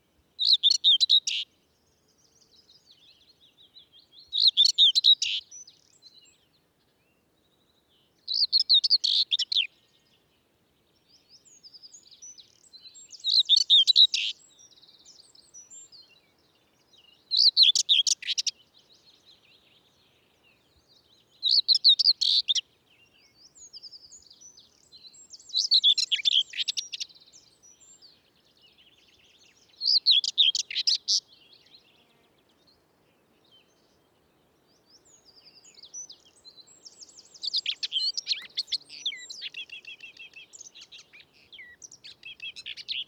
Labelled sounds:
Common Whitethroat (Curruca communis)
- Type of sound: song